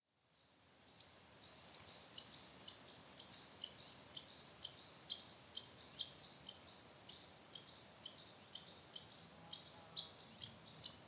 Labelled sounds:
European Pied Flycatcher (Ficedula hypoleuca)
- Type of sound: alarm call
- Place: Överrödå, Umeå, Västerbottens län, Sweden
- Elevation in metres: 280
- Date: 2022-07-04 06:00